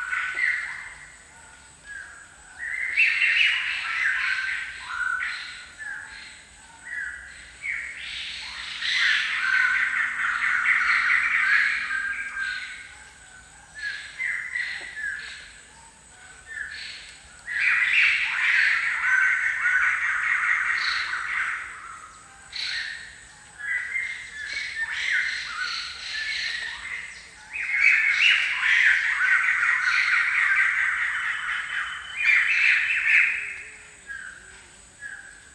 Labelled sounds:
White-crested Laughingthrush (Garrulax leucolophus)
- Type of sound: call